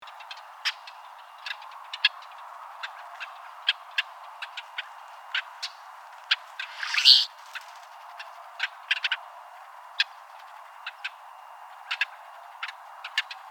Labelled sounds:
Brewer's Blackbird (Euphagus cyanocephalus)
- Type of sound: call, song
- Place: Ferndale Bottoms, Humboldt County, California, United States
- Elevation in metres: 10
- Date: 2009-01-14 07:40
- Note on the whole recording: calls and a few songs from a large flock perched on a wire near some agricultural field